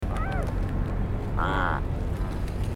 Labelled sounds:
Imperial Shag (Leucocarbo atriceps)
- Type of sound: call
- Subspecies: atriceps
- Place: Puerto de Comodoro Rivadavia, Chubut, Argentina
- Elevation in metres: 2
- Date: 2010-10-23
- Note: Nesting colony on a harbor breakwater